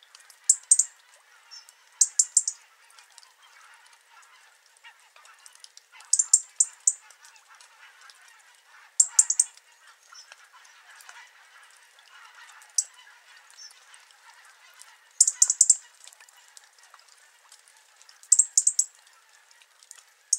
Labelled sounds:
European Robin (Erithacus rubecula)
- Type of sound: call